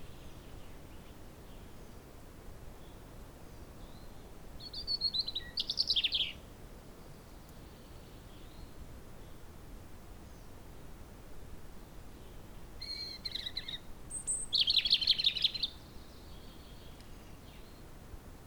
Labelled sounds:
European Robin (Erithacus rubecula)
- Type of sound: song